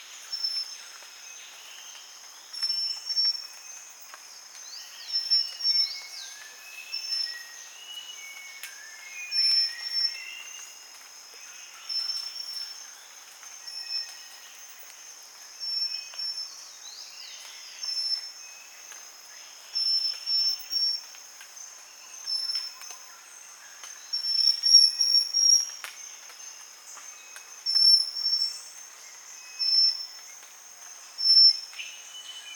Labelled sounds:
White-crowned Forktail (Enicurus leschenaulti)
- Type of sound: call
- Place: Danum Valley Field Centre, Sabah, Malaysia
- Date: 2019-10-02 07:51
- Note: A pair of birds